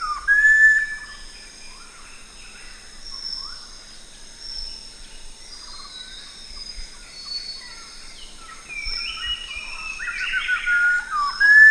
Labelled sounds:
Black-throated Wren-Babbler (Turdinus atrigularis)
- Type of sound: song